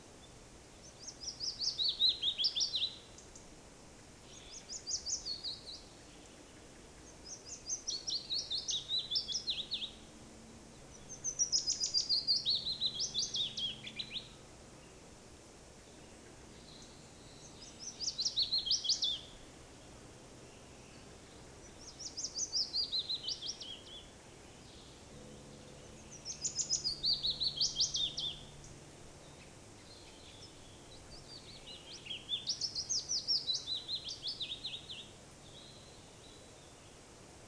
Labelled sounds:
Willow Warbler (Phylloscopus trochilus)
- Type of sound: song